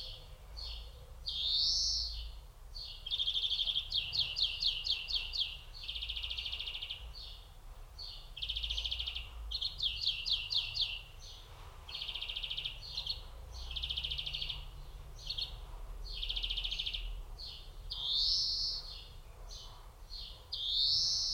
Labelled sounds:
European Greenfinch (Chloris chloris)
- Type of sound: song